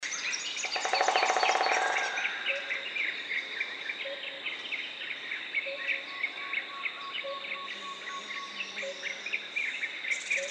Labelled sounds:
Yellow-crested Woodpecker (Chloropicus xantholophus)
- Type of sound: drumming
- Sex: female
- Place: Rondo Retreat garden and nearby trail system, Kakamega Forest, Kakamega County, Kenya
- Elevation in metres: 1600
- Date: 2018-11-22 08:17